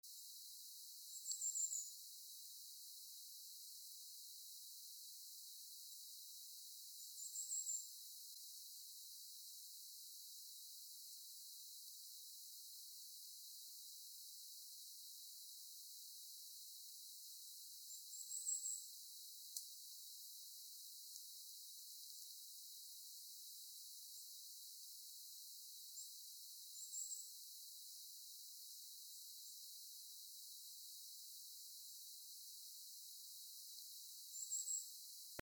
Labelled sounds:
Goldcrest (Regulus regulus)
- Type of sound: call
- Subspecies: buturlini
- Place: Elbrusskiy rayon, Kabardino-Balkarskaya Republits, Russian Federation
- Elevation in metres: 2300
- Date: 2016-10-11 13:30